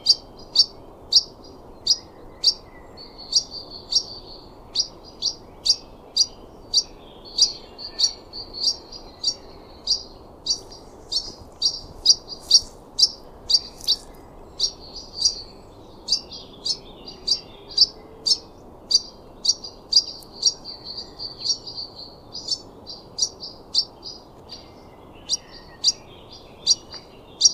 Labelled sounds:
European Pied Flycatcher (Ficedula hypoleuca)
- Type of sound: song